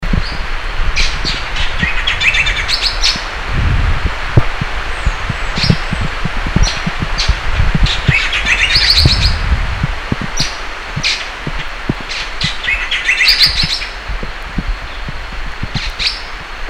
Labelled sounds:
Black-headed Saltator (Saltator atriceps)
- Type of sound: call
- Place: Puentes Colgantes, Arenal, San Carlos, Alajuela, Costa Rica
- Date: 2009-09-09 7:42